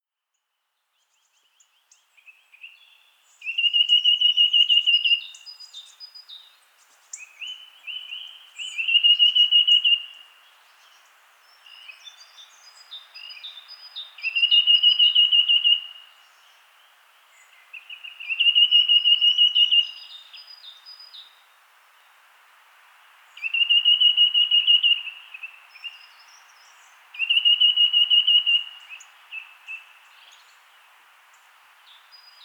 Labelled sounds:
Eurasian Nuthatch (Sitta europaea)
- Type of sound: aberrant, song
- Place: Hoenderlosche Bos, Netherlands
- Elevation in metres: 70
- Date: 2022-03-23 09:13